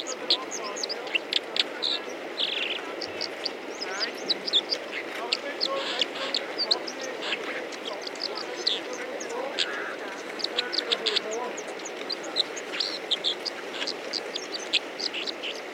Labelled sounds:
White-throated Dipper (Cinclus cinclus)
- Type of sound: song